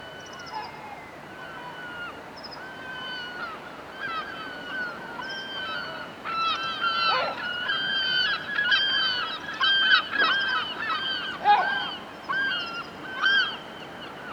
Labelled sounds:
European Herring Gull (Larus argentatus)
- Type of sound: nocturnal flight call